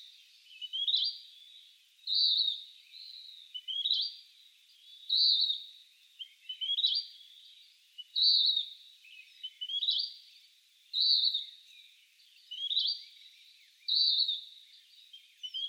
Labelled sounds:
Western Wood Pewee (Contopus sordidulus)
- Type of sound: dawn song